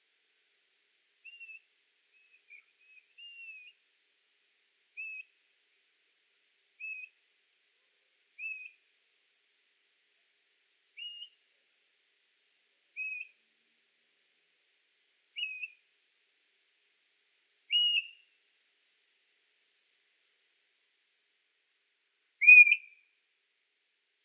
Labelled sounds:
European Golden Plover (Pluvialis apricaria)
- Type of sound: call
- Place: Houten, Houten, Utrecht, Netherlands
- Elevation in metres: 0
- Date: 2019-08-25 02:38